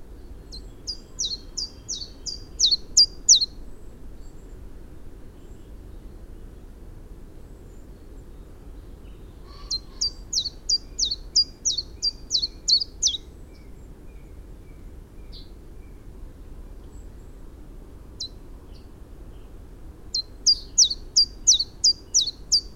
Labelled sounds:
Common Chiffchaff (Phylloscopus collybita)
- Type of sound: song